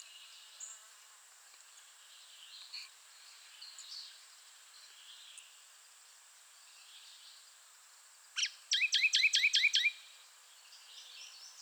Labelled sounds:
Canyon Towhee (Melozone fusca)
- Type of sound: song